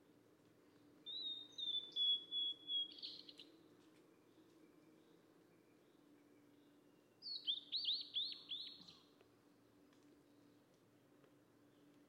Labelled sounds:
Blue-and-white Flycatcher (Cyanoptila cyanomelana)
- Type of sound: song